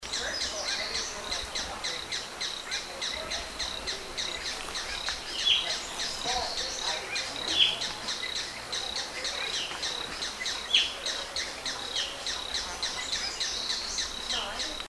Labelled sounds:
Rufous Sabrewing (Pampa rufa)
- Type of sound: call
- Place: Finca Las Nubes, overlook 1, Guatemala
- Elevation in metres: 1600
- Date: 2013-03-07 09:30